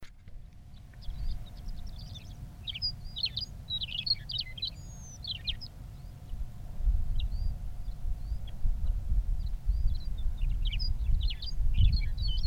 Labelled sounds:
Thick-billed Longspur (Rhynchophanes mccownii)
- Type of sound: song
- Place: Kevin Rim, Toole County, Montana, United States
- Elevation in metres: 1200
- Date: 2014-06-08 08:21